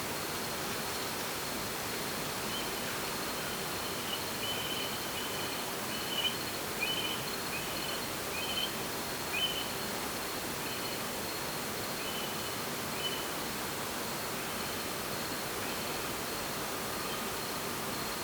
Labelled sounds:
Eurasian Stone-curlew (Burhinus oedicnemus)
- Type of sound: nocturnal flight call
- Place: Santa Maria, Mato Santo Espírito(near Tavira), Tavira, Faro, Portugal
- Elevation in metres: 30
- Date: 2020-04-04 01:38